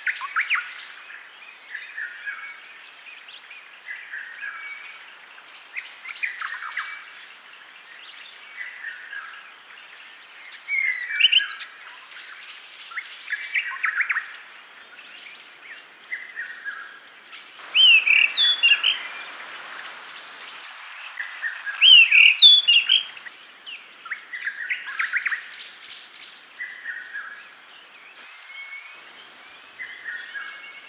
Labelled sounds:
Kurrichane Thrush (Turdus libonyana)
- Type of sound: song